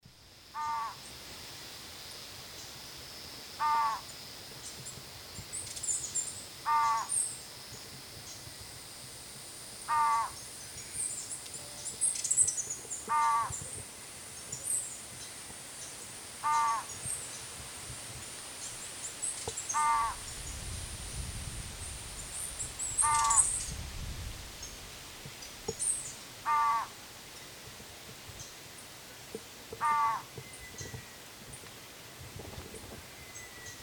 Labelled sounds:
Keel-billed Motmot (Electron carinatum)
- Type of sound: call
- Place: Selva Negra, Nicaragua
- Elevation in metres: 1400
- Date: 2011-03-29